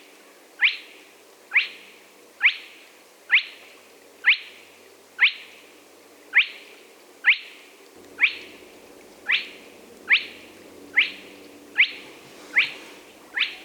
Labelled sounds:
Spotted Crake (Porzana porzana)
- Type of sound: song